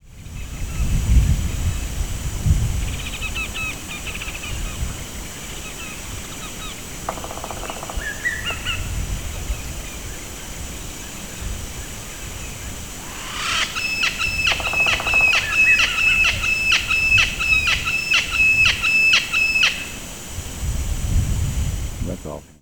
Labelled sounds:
Red-fan Parrot (Deroptyus accipitrinus)
- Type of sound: call, song
- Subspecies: accipitrinus
- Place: Manaus. INPA tower on ZF-2, Brazil
- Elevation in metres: 110
- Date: 2020-03-08 09:00